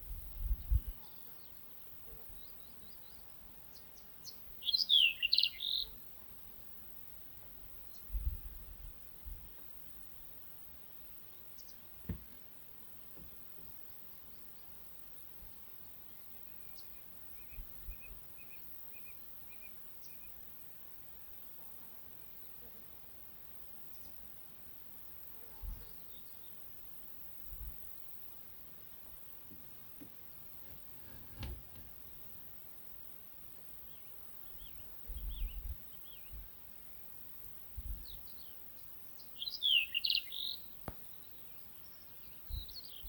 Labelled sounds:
Black-headed Bunting (Emberiza melanocephala)
- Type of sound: song